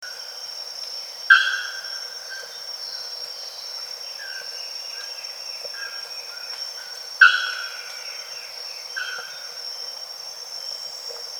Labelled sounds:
Bare-throated Bellbird (Procnias nudicollis)
- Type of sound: song
- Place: Sucupira - Santa Cruz Cabrália, Bahia, Brazil
- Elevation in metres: 80
- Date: 2015-09-25 07:00
- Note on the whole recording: FCF01540 - Fonoteca Casa da Floresta